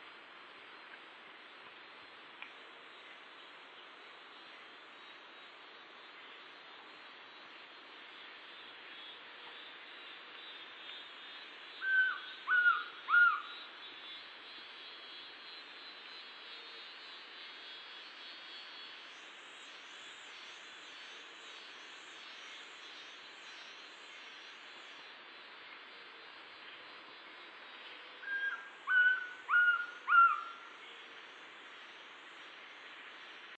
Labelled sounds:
Black-throated Trogon (Trogon rufus)
- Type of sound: song